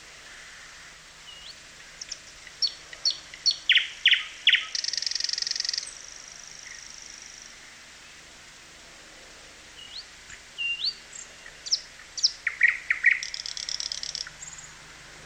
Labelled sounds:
Thrush Nightingale (Luscinia luscinia)
- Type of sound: song